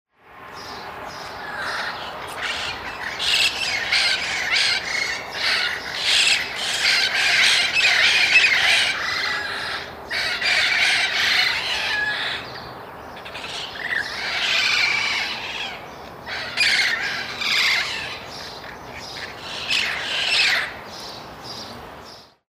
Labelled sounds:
Red-crowned Amazon (Amazona viridigenalis)
- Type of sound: call
- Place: Eagle Rock neighborhood, Los Angeles, Los Angeles County, California, United States
- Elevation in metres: 180
- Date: 2015-05-02 06:56
- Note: I saw Red-crowned Parrots (Amazons) around the neighborhood, though I didn't get much of a look at the calling birds here